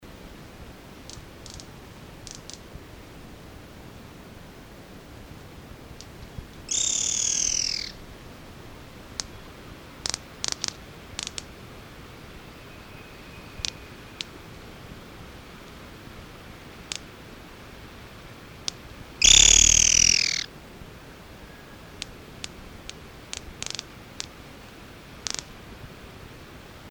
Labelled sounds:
Rufous-headed Pygmy Tyrant (Pseudotriccus ruficeps)
- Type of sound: call, bill/wing snapping
- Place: Napo: pass of Cord. de los Guacamayos, Ecuador
- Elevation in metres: 2300
- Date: 1991-09-04 07:25